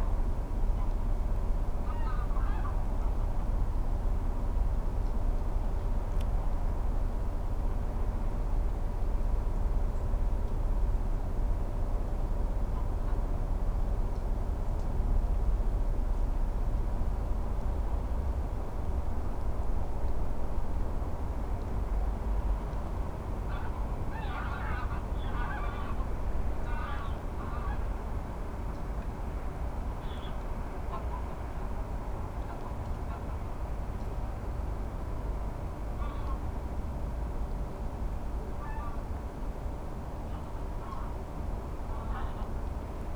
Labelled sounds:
Greylag Goose (Anser anser)
- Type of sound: nocturnal flight call